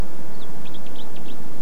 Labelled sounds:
Cetti's Warbler (Cettia cetti)
- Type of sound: aberrant, song
- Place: Beaumont-lès-Valence, Drôme, Auvergne-Rhône-Alpes, France
- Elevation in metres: 150
- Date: 2020-04-03 04:35